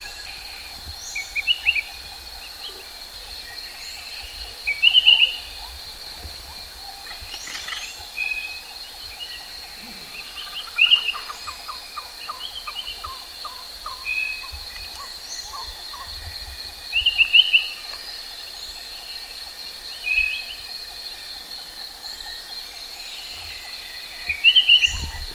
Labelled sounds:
Bornean Bulbul (Rubigula montis)
- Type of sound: call
- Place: Bakalalan, Sarawak, Borneo, Malaysia
- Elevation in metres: 1200
- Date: 2014-11-04 15:30